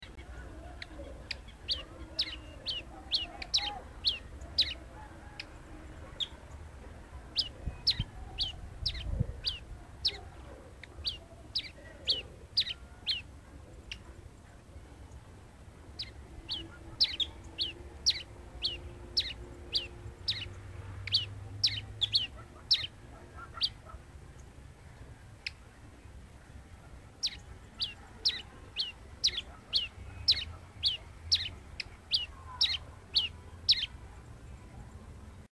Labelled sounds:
Grey Pileated Finch (Coryphospingus pileatus)
- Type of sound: song
- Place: Caatinga da Serra Alta - Mata grande - Alagoas - Brasil, Brazil
- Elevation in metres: 400
- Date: 2012-07-21